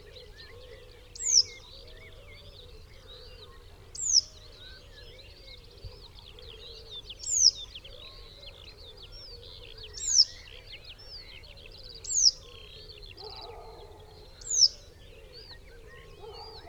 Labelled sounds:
Western Yellow Wagtail (Motacilla flava)
- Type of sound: call